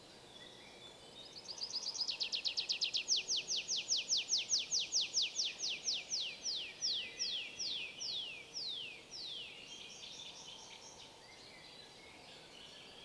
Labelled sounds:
Tree Pipit (Anthus trivialis)
- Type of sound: song
- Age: adult
- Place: Gmina Borek Wielkopolski (near Borek Wielkopolski), Gostyń County, Greater Poland Voivodeship, Poland
- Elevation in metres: 130
- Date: 2023-04-30 06:45
- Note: Mixed forest. Bird singing in flight just after take off. No edit